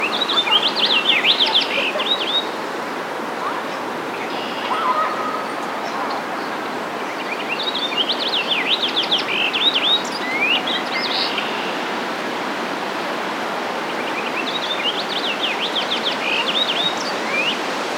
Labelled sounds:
Purple Finch (Haemorhous purpureus)
- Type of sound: song
- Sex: female
- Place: Desert Pond Road, Mount Vernon, Kennebec County, Maine, United States
- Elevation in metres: 80
- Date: 2019-07-02 16:23
- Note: Recorded at a range of about 7 meters. I hadn't seen the bird when I got the recording, but it popped into view shortly afterward. Equipment: Sony PCM-M10 and a Sennheiser ME67. Edits: trimmed and normalized to -3 dB